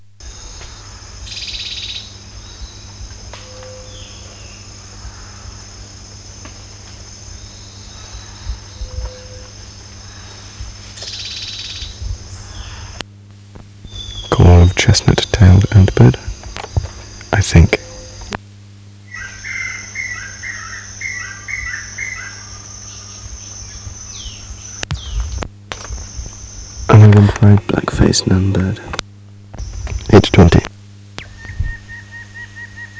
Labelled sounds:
Black-fronted Nunbird (Monasa nigrifrons)
- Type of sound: song
- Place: Cocha Cashu Biological Station, Manu National Park, Peru
- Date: 2001-08-22
- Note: short, truncated duet; incomplete. Habitat: Evergreen lowland forest, Flood plain forest. Ref: CC3B145